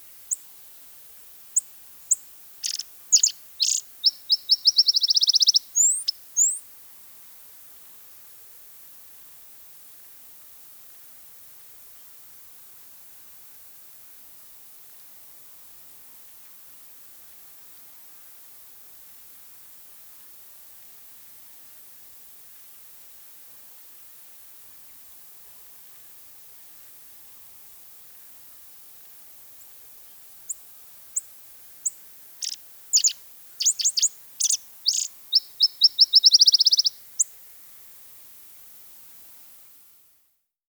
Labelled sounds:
Botteri's Sparrow (Peucaea botterii)
- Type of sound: song